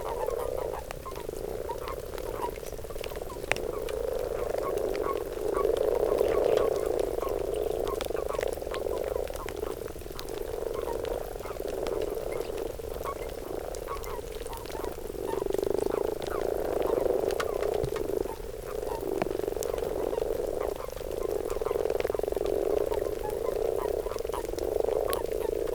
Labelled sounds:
Common Frog (Rana temporaria)
- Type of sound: advertisement call